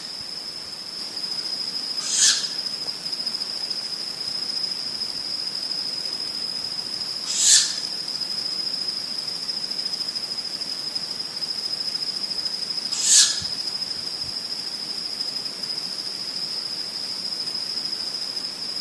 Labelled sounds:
Omani Owl (Strix butleri)
- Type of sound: call